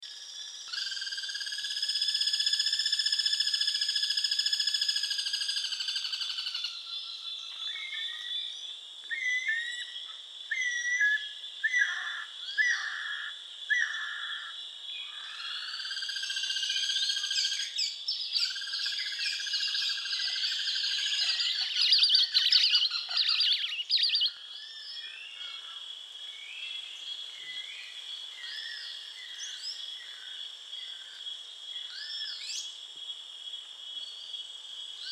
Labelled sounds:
Guira Cuckoo (Guira guira)
- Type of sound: call, song
- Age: adult
- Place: Laney Rickman Nature Reserve, Beni Department, Bolivia
- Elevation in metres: 150
- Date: 2021-11-09 09:15
- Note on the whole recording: multiple birds, a variety of trills, calls, and songs, including some odd long, moaning call-songs (e.g., 1:59); good variety; interval shortened at 4:06, one more song, then call moving away in flight; interval shortened at 4:40 for more from this dispersed flock, mostly songs at 4:41 and 6:03; shortened at 6:27, for one perched in lower limbs of a tree, singing periodically